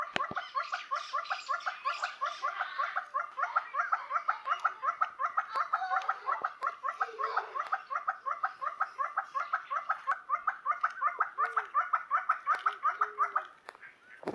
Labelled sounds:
Northern Red-billed Hornbill (Tockus erythrorhynchus)
- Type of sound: song
- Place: Ngulia Lodge, Tsavo West NP, Kenya
- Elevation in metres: 950
- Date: 2015-10-24 15:00